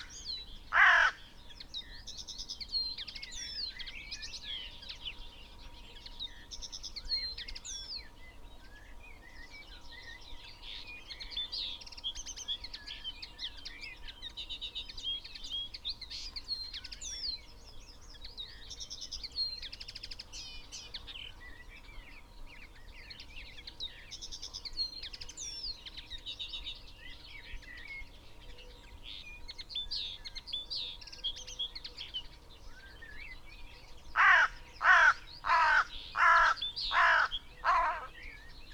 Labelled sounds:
Carrion Crow (Corvus corone)
- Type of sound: call